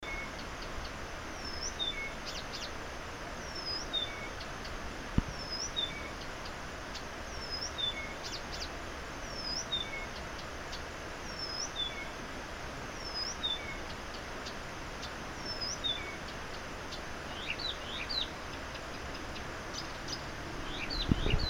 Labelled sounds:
Blyth's Reed Warbler (Acrocephalus dumetorum)
- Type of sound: song
- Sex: male
- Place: Gmina Korsze (near Pomnik), Powiat kętrzyński, Warmińsko-Mazurskie, Poland
- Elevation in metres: 40
- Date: 2021-06-27 00:30
- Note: Same bird as in XC659661